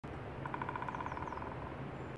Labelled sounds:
White-backed Woodpecker (Dendrocopos leucotos)
- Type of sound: drumming
- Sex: male
- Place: Straumen, Farsund, Vest-Agder, Norway
- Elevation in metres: 10
- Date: 2018-03-26 07:26